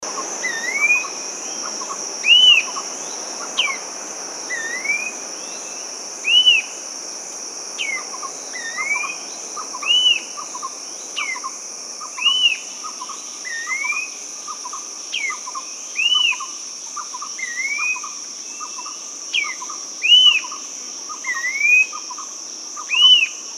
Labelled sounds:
Streaked Wren-Babbler (Gypsophila brevicaudata)
- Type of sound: song
- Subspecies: proxima
- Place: Nam Kading, Highway 8 at km 78, Laos
- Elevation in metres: 500
- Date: 2013-02-27 09:58
- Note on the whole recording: Amoungst limestone rocks in a forested gully with stream